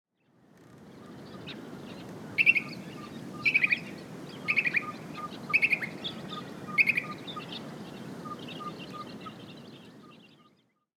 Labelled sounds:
Singing Honeyeater (Gavicalis virescens)
- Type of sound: song
- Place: Paroo Darling National Park, New South Wales, Australia
- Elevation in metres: 120
- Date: 2021-10-03 10:00